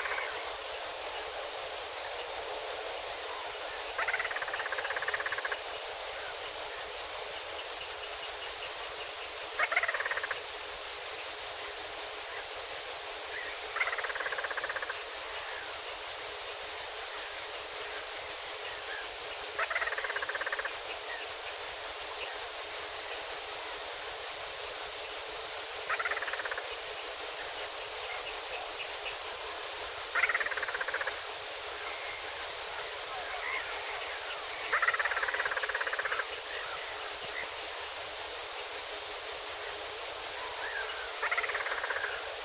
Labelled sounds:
Little Crake (Zapornia parva)
- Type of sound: song